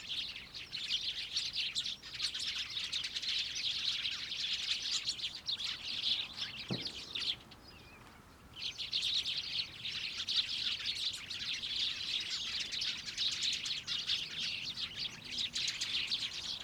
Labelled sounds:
Eurasian Tree Sparrow (Passer montanus)